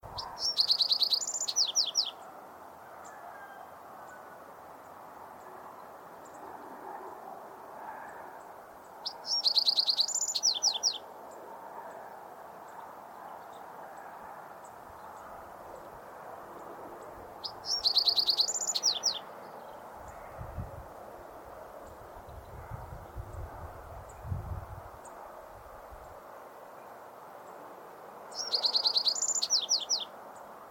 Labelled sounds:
Bewick's Wren (Thryomanes bewickii)
- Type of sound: song
- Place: Big Morongo Canyon Preserve, Morongo Valley, San Bernardino County, CA, United States
- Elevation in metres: 750
- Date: 2019-08-22 06:45